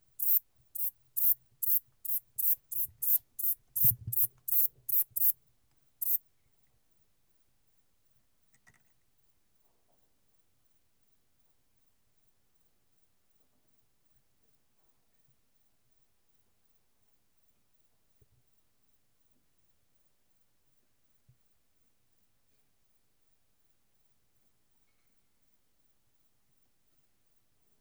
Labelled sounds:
Ephippiger diurnus
- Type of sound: calling song